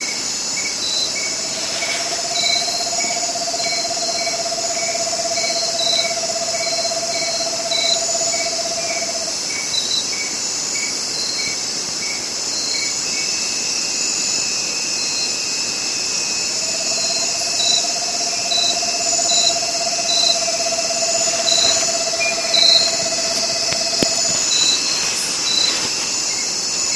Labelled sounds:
Vermiculated Screech Owl (Megascops vermiculatus)
- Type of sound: song
- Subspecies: vermiculatus
- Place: Donoso, Colon, Panama
- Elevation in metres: 130
- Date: 2014-08-06 20:00
- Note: Very common in the area